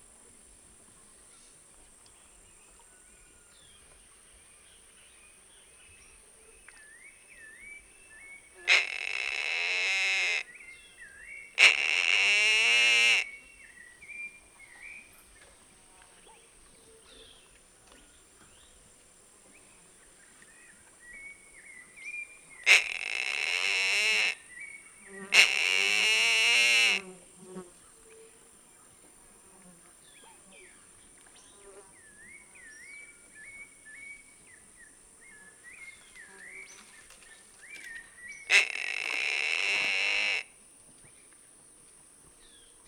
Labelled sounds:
Black-collared Hawk (Busarellus nigricollis)
- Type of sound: call